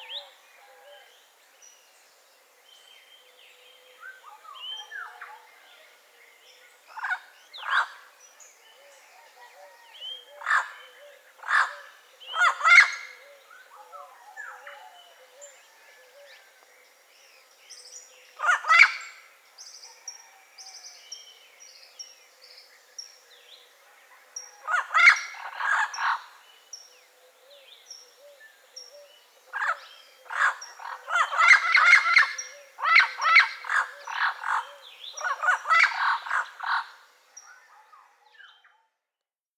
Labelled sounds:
Yellow-crowned Amazon (Amazona ochrocephala)
- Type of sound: call